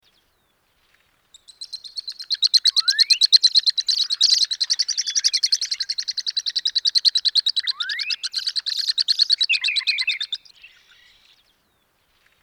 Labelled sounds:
Scale-throated Earthcreeper (Upucerthia dumetaria)
- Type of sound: song
- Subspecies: dumetaria
- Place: Sierra Baguales, XII Region, Chile
- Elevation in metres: 850
- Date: 2012-11-15 08:10
- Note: natural vocalization; song in flight from a bird about 8m up in the air